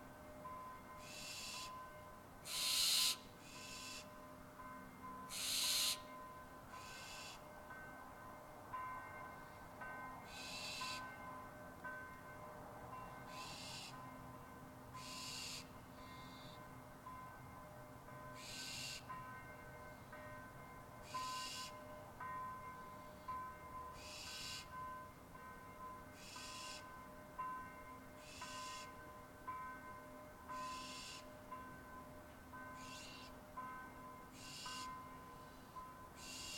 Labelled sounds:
Western Barn Owl (Tyto alba)